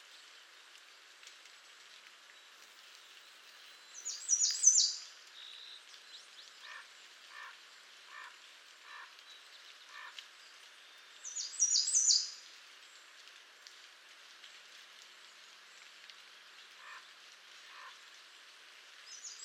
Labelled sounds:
American Redstart (Setophaga ruticilla)
- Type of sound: song